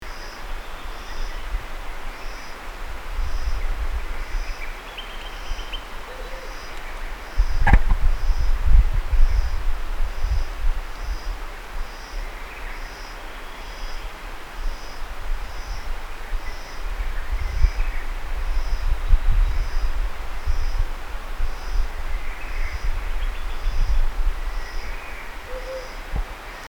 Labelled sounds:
Himalayan Owl (Strix nivicolum)
- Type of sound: song
- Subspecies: nivicolum
- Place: Parrotbill Hike Tang Jia He Reserve, Sichuan, China
- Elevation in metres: 2100
- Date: 2014-06-02 04:30